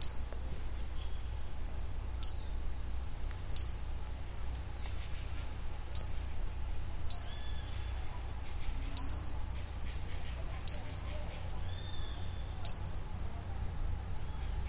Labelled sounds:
Yellow-lored Tody-Flycatcher (Todirostrum poliocephalum)
- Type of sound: call